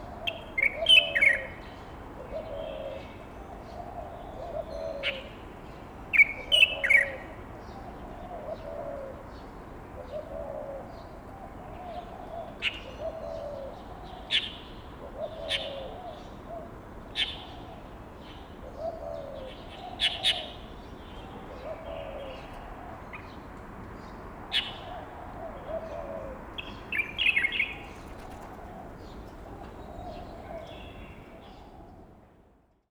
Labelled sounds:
Light-vented Bulbul (Pycnonotus sinensis)